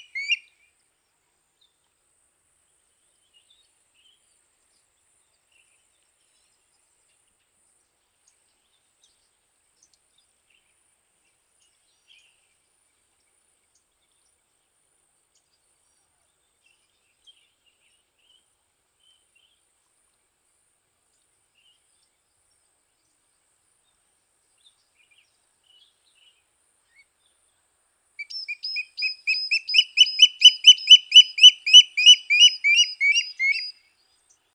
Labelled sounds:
Senegal Thick-knee (Burhinus senegalensis)
- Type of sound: call